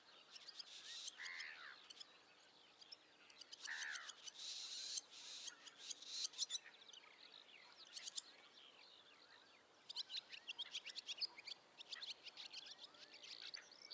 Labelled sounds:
Barn Swallow (Hirundo rustica)
- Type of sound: song
- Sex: male
- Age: adult
- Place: Rannaküla, Elva Parish, Tartu maakond, Estonia
- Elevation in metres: 40
- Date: 2023-04-24 13:55